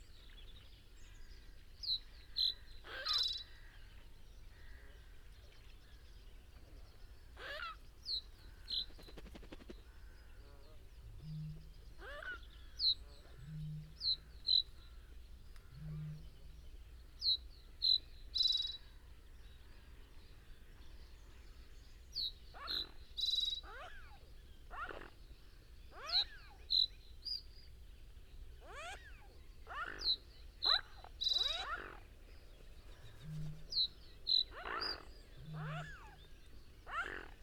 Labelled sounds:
Mute Swan (Cygnus olor)
- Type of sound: call
- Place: Mendip District, (near Westhay), Somerset, England, United Kingdom
- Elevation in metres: 0
- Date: 2010-04-29 04:58
- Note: Mute swan calls ... not filtered ... parabolic ... background noise